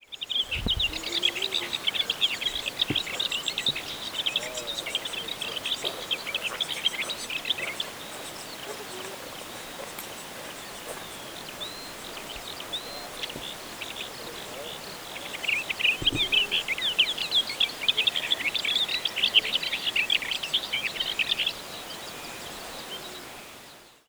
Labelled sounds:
Booted Warbler (Iduna caligata)
- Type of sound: song
- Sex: male
- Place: Torhamns udde, Blekinge, Sweden
- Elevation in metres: 0
- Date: 2020-06-08 13:59